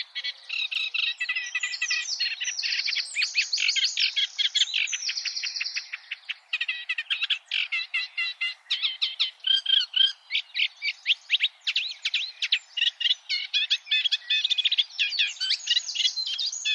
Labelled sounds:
Eurasian Reed Warbler (Acrocephalus scirpaceus)
- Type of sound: song